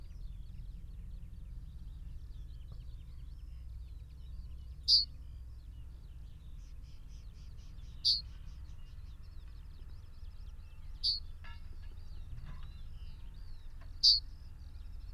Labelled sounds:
Yellowhammer (Emberiza citrinella)
- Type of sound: call
- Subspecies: citrinella
- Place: Ryedale District (near West Lutton), North Yorkshire, England, United Kingdom
- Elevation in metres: 100
- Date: 2018-04-08 06:57